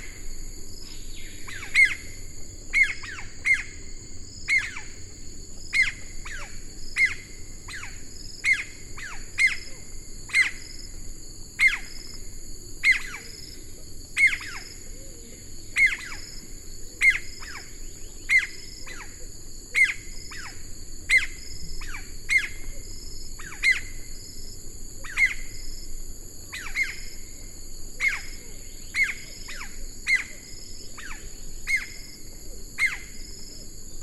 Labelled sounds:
White-bellied Woodpecker (Dryocopus javensis)
- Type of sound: call